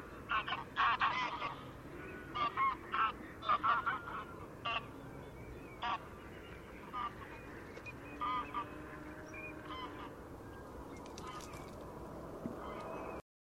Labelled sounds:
Greylag Goose (Anser anser)